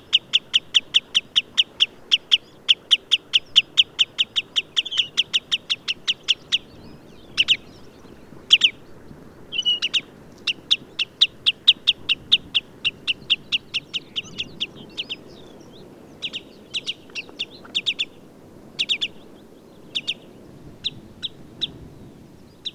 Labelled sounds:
Wood Sandpiper (Tringa glareola)
- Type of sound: alarm call